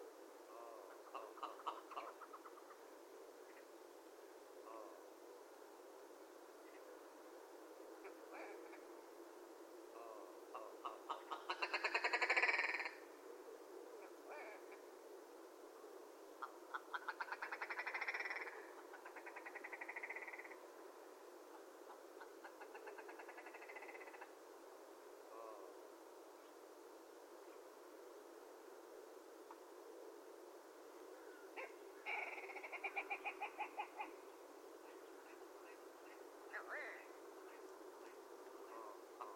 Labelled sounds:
Willow Ptarmigan (Lagopus lagopus)
- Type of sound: call